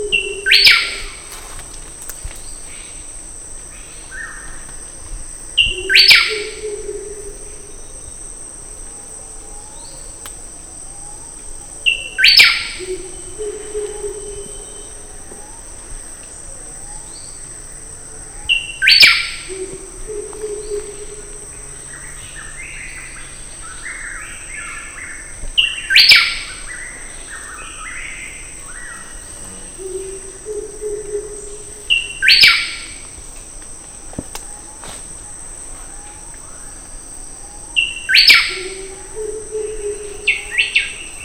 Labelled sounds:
Black-sided Robin (Poecilodryas hypoleuca)
- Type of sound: song
- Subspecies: steini
- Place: Nimbokrang, Papua, Indonesia
- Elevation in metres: 70
- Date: 2017-10-22